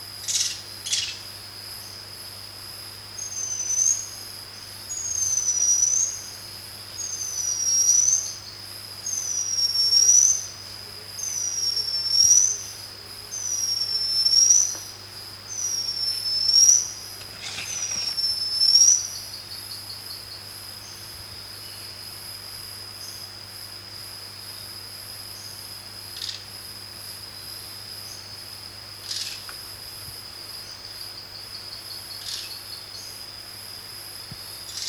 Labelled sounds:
Andean Laniisoma (Laniisoma buckleyi)